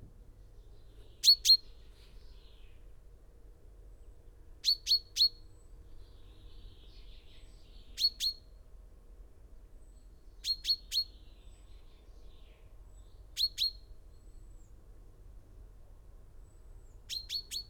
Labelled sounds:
Common Chaffinch (Fringilla coelebs)